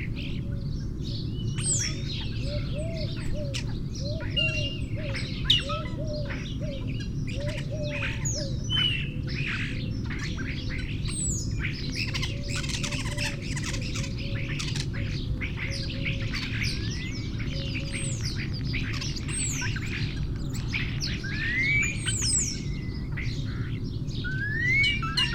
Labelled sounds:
Common Starling (Sturnus vulgaris)